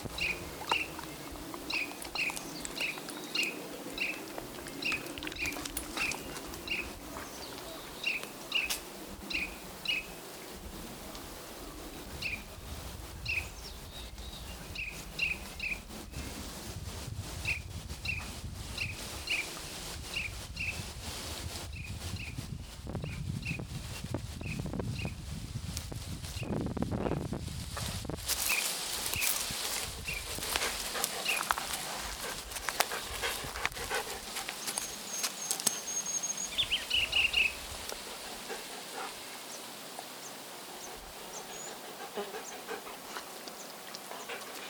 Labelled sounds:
Ruby-crowned Kinglet (Corthylio calendula)
- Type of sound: call, song
- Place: Hermit Park, Larimer Cty, Colorado, United States
- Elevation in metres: 2500
- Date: 2018-06-27 10:00
- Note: Bird started giving warning call as soon as my dog approached the nest tree. A second bird sang at end of recording